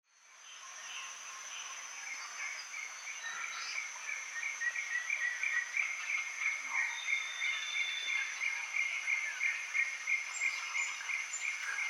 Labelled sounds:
Black-throated Apalis (Apalis jacksoni)
- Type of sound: song
- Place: Mubwindi trail, Ruhija, Bwindi Impenetrable Forest, Uganda
- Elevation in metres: 2200
- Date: 2015-02-27 14:08